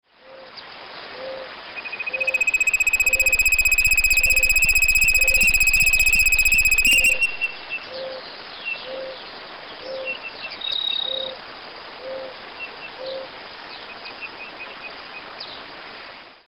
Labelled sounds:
Spotted Nothura (Nothura maculosa)
- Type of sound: call, song
- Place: Paiva Lake, Mariana MG, Brazil
- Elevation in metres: 730
- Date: 2008-01-19 9:45